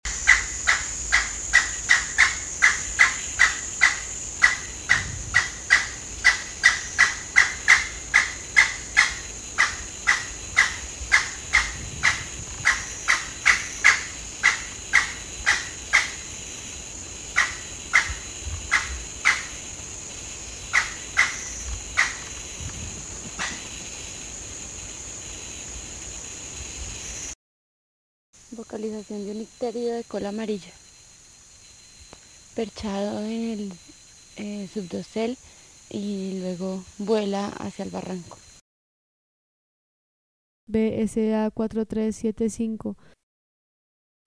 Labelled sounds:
Russet-backed Oropendola (Psarocolius angustifrons)
- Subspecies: negletus